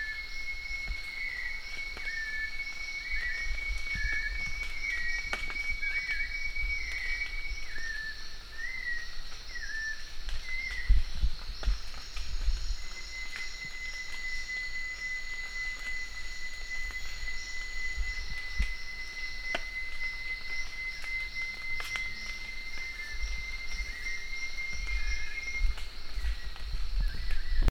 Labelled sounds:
White-necked Thrush (Turdus albicollis)